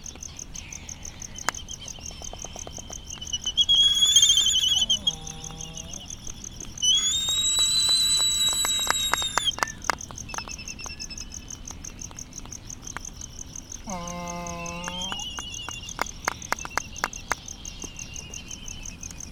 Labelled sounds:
Laysan Albatross (Phoebastria immutabilis)